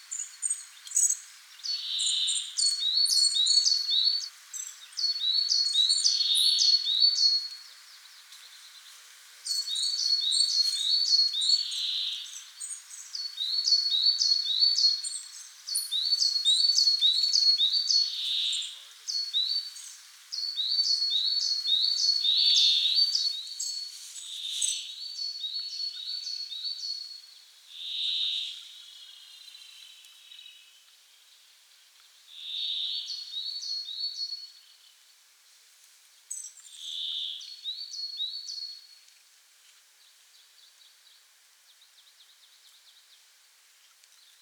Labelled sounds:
Dark-sided Flycatcher (Muscicapa sibirica)
- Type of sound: call
- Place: Murino, Slyudyansky District, Irkutskaya oblast', Russian Federation
- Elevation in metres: 460
- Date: 2019-06-19 14:00